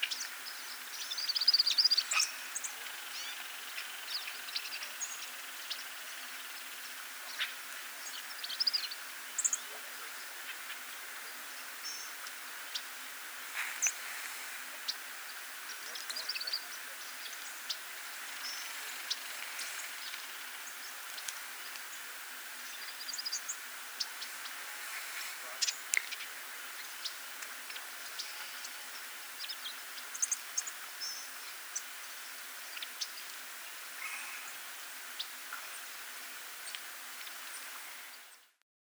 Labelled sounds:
Dark-eyed Junco (Junco hyemalis)